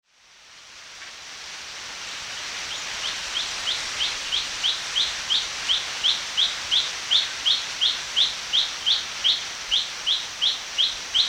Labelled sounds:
Little Spiderhunter (Arachnothera longirostra)
- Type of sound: song
- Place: Seima Biodiversity Conservation Area, Cambodia
- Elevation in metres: 400